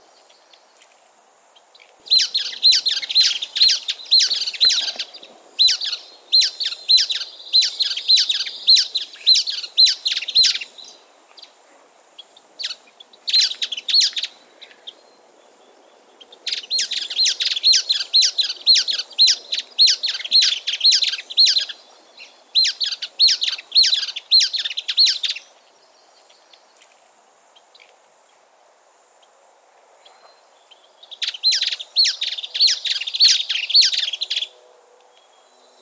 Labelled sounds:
Brown-headed Nuthatch (Sitta pusilla)
- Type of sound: call
- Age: adult
- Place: St. Sebastian River Preserve SP, Brevard County, Florida, United States
- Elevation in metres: 10
- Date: 2019-03-31 10:01
- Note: Small flock in a stand of Long-leaf Pine in open prairie/palmetto habitat